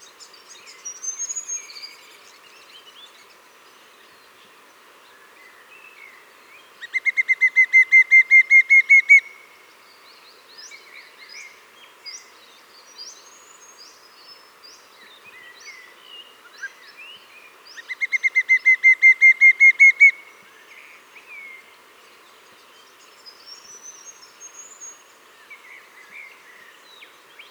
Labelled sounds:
Pallid Cuckoo (Cacomantis pallidus)
- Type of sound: song